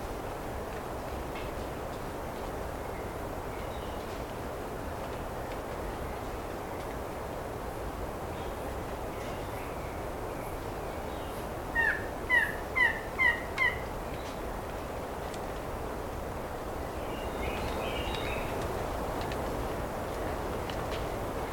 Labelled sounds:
Uniform Antshrike (Thamnophilus unicolor)